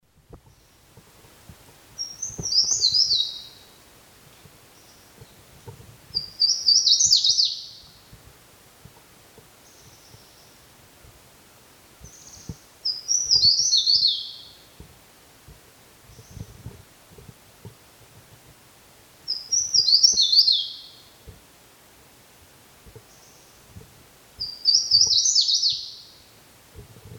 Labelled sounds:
Limestone Leaf Warbler (Phylloscopus calciatilis)
- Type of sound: song
- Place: Cuc Phuong National Park, Nho Quan District, Ninh Binh province, Vietnam
- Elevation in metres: 300
- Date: 2013-02-24 00:00